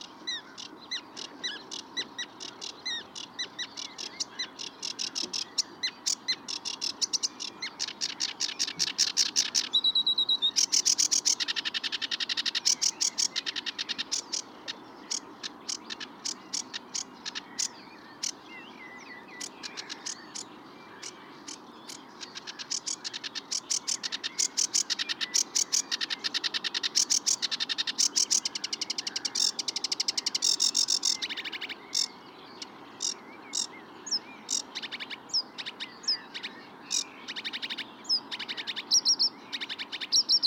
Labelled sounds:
Sedge Warbler (Acrocephalus schoenobaenus)
- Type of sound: song